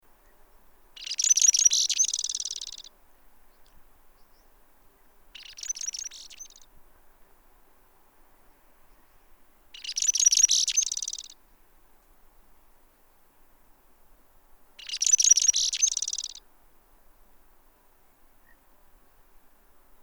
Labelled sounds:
Black-throated Flowerpiercer (Diglossa brunneiventris)
- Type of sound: song
- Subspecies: vuilleumieri
- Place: RNA El Colibrí del Sol, Páramo de Frontino, Antioquia, Colombia
- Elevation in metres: 3450
- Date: 2011-06-20 13:00